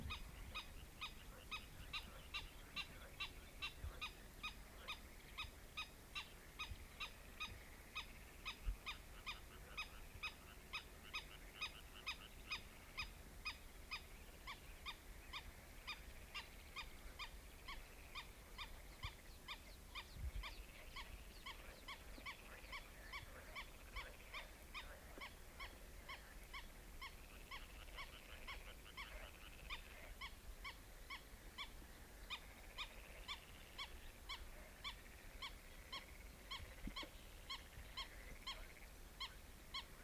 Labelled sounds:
Black-winged Stilt (Himantopus himantopus)
- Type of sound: call
- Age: adult
- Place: Arrondissement d'Abbeville (near Noyelles-sur-Mer), Somme, Hauts-de-France, France
- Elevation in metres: 0
- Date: 2021-06-07 02:06